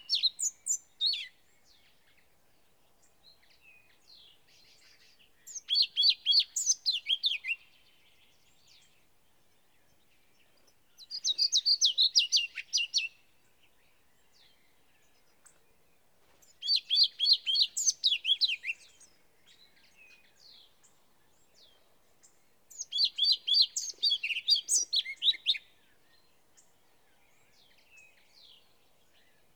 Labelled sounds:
European Pied Flycatcher (Ficedula hypoleuca)
- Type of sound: song